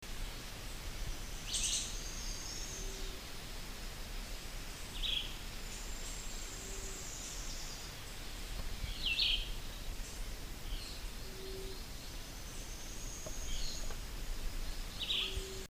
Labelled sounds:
Chivi Vireo (Vireo chivi)
- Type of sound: song
- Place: Salseiro, Vidal Ramos, Santa Catarina, Brazil
- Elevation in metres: 550
- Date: 2010-01-16 08:45